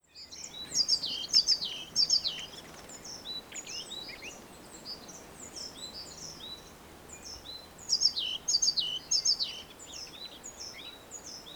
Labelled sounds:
African Blue Tit (Cyanistes teneriffae)
- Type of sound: song
- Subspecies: ultramarinus
- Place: Tinja, Gouvernorat de Bizerte, Tunisia
- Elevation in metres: 50
- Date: 2016-02-03 14:30